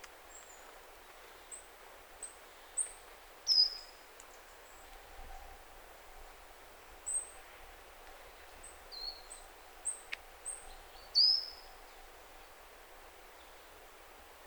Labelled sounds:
Coal Tit (Periparus ater)
- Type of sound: call